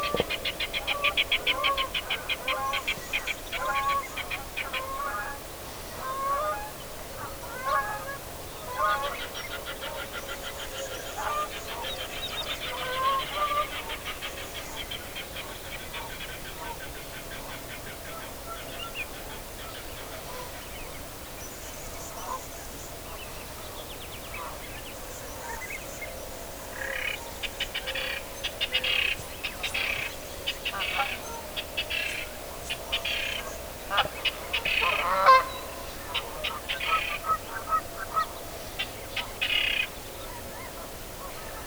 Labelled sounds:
Ridgway's Rail (Rallus obsoletus)
- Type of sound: call
- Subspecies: obsoletus
- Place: Santa Venetia, Marin County, California, United States
- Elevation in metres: 10
- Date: 2022-03-07 07:00
- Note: Recording was high pass filtered and amplified, otherwise unedited. Two RIRAs are on the recording, both of which were in channels of a salt marsh